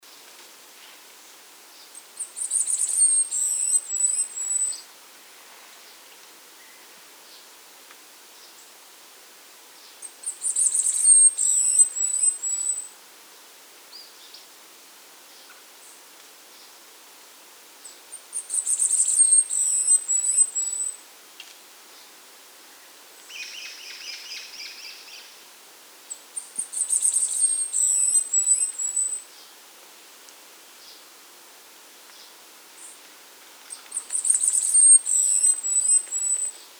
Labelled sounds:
Masked Flowerpiercer (Diglossa cyanea)
- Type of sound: song
- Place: Wayqecha Research Station, Manu Road, Peru
- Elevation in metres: 2900
- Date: 2018-05-21 05:48